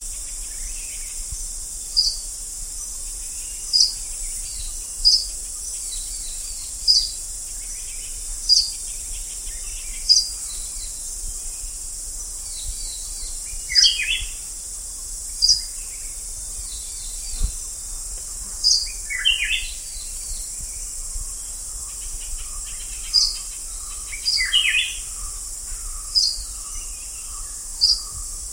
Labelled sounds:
Alström's Warbler (Phylloscopus soror)
- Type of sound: call
- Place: Khao Yai, Thailand
- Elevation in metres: 750
- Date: 2015-03-16 10:30